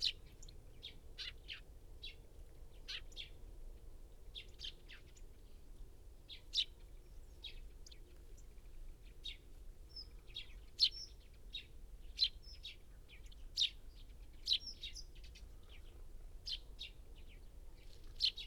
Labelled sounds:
Eurasian Tree Sparrow (Passer montanus)
- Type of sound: call